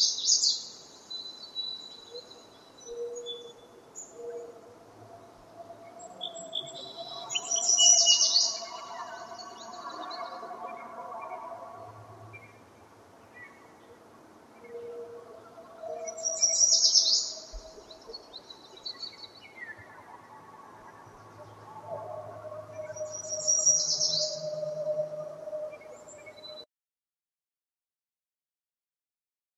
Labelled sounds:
American Yellow Warbler (Setophaga aestiva)